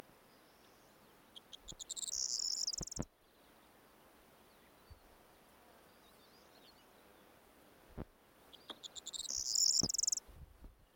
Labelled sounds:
Corn Bunting (Emberiza calandra)
- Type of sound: song
- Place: Albatàrrec, Lleida, Catalonia, Spain
- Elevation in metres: 150
- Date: 2019-05-01 19:30